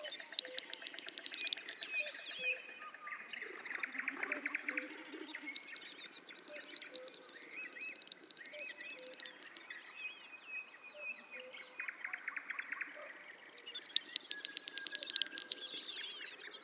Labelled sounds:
Great Snipe (Gallinago media)
- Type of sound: song